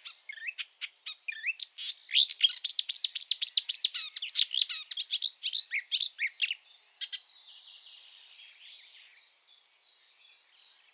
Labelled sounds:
Marsh Warbler (Acrocephalus palustris)
- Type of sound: song